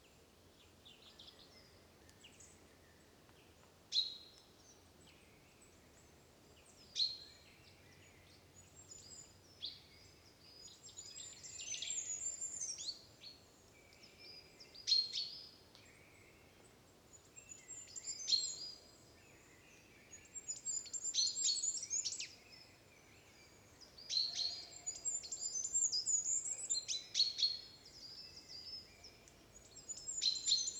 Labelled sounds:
Common Chaffinch (Fringilla coelebs)
- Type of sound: call